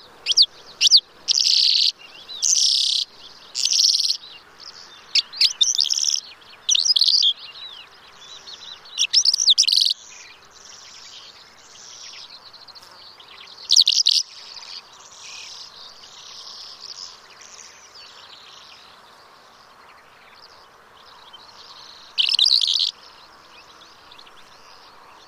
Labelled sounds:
Calandra Lark (Melanocorypha calandra)
- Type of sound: song